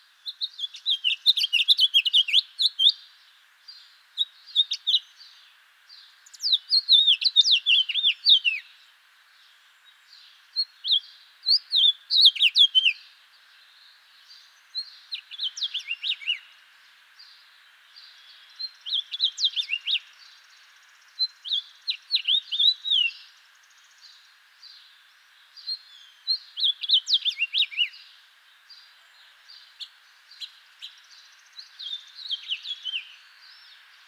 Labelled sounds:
House Finch (Haemorhous mexicanus)
- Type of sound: song
- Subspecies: mexicanus
- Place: Mx, Distrito Federal, Lomas de Bezares, Calle Colina, Mexico
- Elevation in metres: 2400
- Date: 2019-04-13 07:00